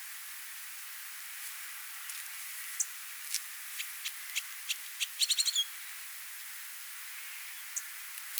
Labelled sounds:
Great-tailed Grackle (Quiscalus mexicanus)
- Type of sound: call, song
- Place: Topolobampo, Ahome, Sinaloa, Mexico
- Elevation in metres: 40
- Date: 2020-01-13 07:30